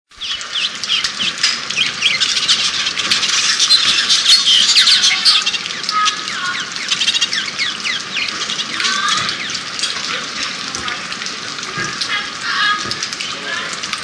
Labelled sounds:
Lesser Masked Weaver (Ploceus intermedius)
- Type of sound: song
- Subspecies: cabanisii
- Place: Satara Camp, Kruger National Park (near Kruger Park), Ehlanzeni, Mpumalanga, South Africa
- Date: 2004-03-14
- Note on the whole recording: Colonia de nidificación